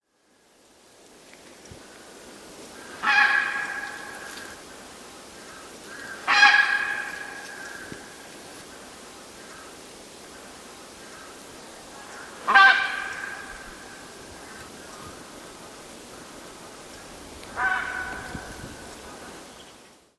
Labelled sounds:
Tundra Bean Goose (Anser serrirostris)
- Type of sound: flight call
- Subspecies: rossicus
- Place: Suure-Jaani Parish, Viljandi maakond, Estonia
- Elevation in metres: 40
- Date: 2015-04-09 23:00
- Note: Anser fabalis fabalis/rossicus (Taiga or Tundra BG). Tundra would be much more likely